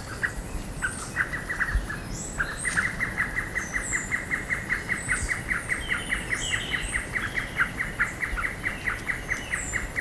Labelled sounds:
Blackish Tapaculo (Scytalopus latrans)
- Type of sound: song